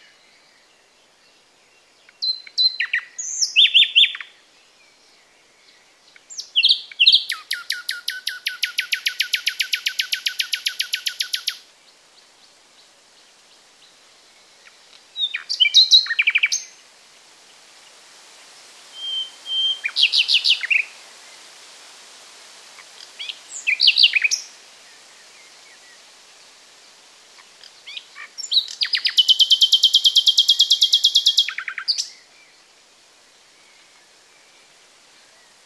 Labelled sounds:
Common Nightingale (Luscinia megarhynchos)
- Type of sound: Song